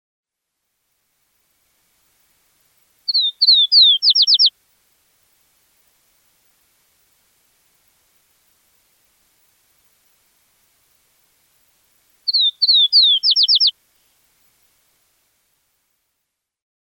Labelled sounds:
Rufous-collared Sparrow (Zonotrichia capensis)
- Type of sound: Song
- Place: Estancia El Potrero, Gualeguaychu, Entre Rios, Argentina